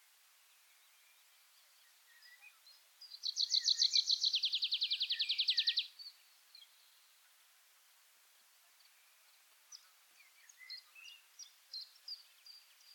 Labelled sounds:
Tree Pipit (Anthus trivialis)
- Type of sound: song